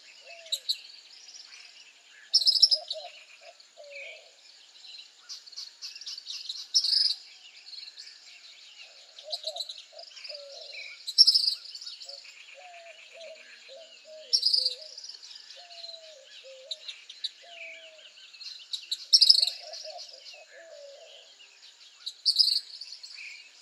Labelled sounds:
Tropical Kingbird (Tyrannus melancholicus)
- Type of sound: call